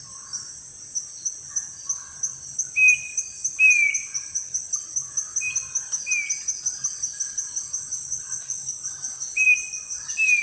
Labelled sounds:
Chestnut-backed Antbird (Poliocrania exsul)
- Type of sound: song